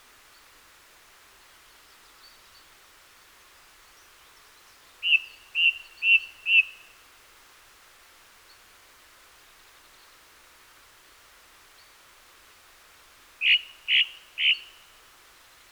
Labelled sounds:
Ring Ouzel (Turdus torquatus)
- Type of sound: song